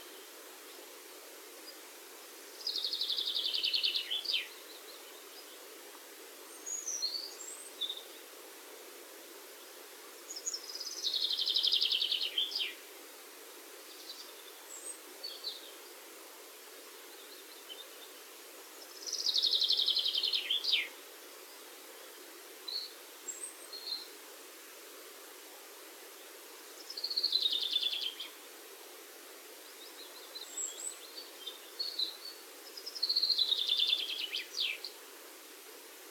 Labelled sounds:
Common Chaffinch (Fringilla coelebs)
- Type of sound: song